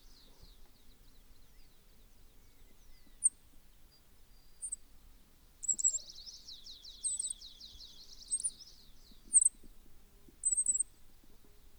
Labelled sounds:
Black-masked Finch (Coryphaspiza melanotis)